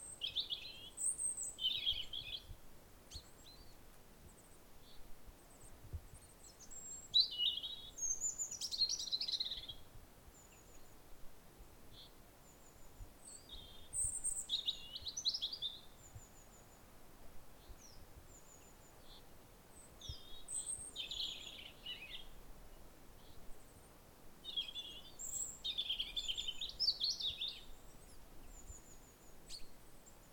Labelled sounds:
European Robin (Erithacus rubecula)
- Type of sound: song